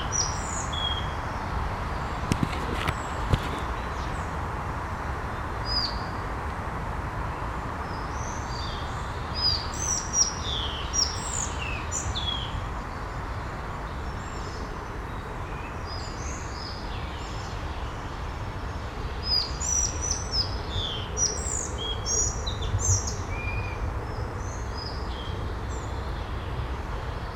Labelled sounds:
Collared Flycatcher (Ficedula albicollis)
- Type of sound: song